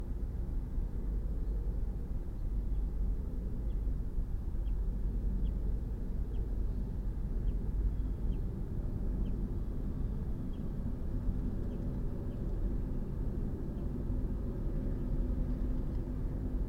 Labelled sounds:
European Greenfinch (Chloris chloris)
- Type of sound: nocturnal flight call
- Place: Kortrijk, West-Vlaanderen, Vlaanderen, Belgium
- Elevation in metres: 20
- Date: 2020-03-19 04:00